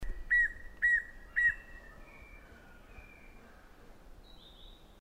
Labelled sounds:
Palani Laughingthrush (Montecincla fairbanki)
- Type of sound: call, song
- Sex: female, male
- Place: Kodaikanal, Dindigul, Tamil Nadu, India
- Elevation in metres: 2100
- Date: 2017-07-28 07:30